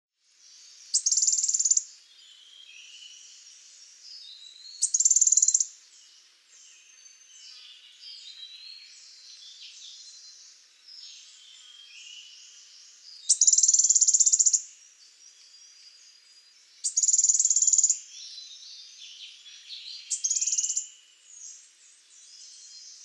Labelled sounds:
Grey-headed Canary-flycatcher (Culicicapa ceylonensis)
- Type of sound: call
- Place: Eagle Nest, Bompu camp area, Arrunachal Pradesh, India
- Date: 2018-04-01 09:00